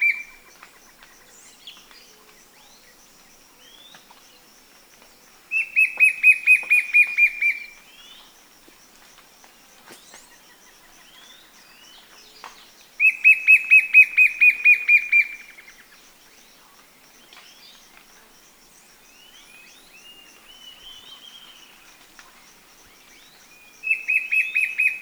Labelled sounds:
East Amazonian Fire-eye (Pyriglena leuconota)
- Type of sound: canto